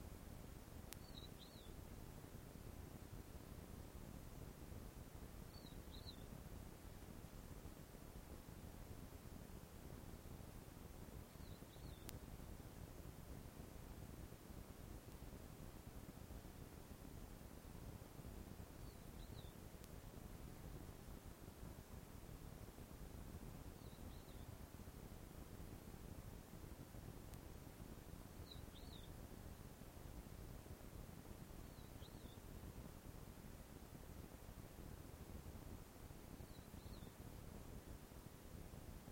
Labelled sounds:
Rufous-naped Lark (Mirafra africana)
- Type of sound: song
- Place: Mara Siria Camp, Mara Triangle, Kenya
- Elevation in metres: 1800
- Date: 2014-10-24 10:00